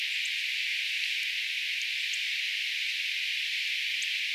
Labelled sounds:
Little Bunting (Emberiza pusilla)
- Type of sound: call
- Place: Baikal Ringing Station, Tankhoy, Irkutsk, Russian Federation
- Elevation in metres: 440
- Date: 2018-05-19 07:26